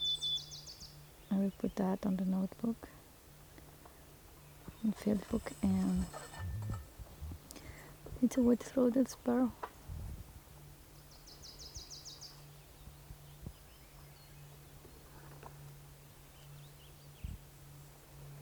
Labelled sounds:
White-throated Sparrow (Zonotrichia albicollis)
- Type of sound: song